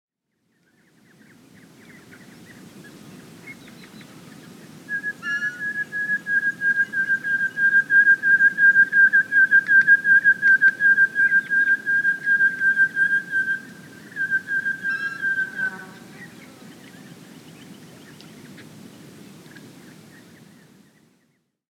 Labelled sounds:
Spiny-cheeked Honeyeater (Acanthagenys rufogularis)
- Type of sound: song
- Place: Paroo Darling National Park, New South Wales, Australia
- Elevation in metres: 120
- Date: 2021-10-02 18:30